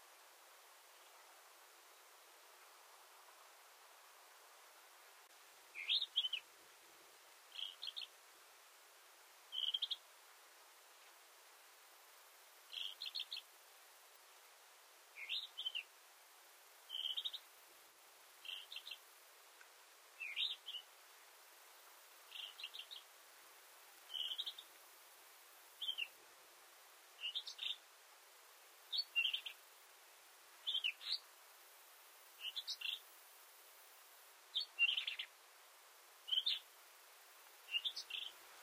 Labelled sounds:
Rufous-tailed Scrub Robin (Cercotrichas galactotes)
- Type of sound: song